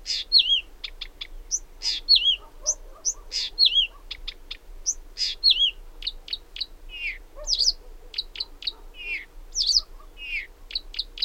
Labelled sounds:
Blyth's Reed Warbler (Acrocephalus dumetorum)
- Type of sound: song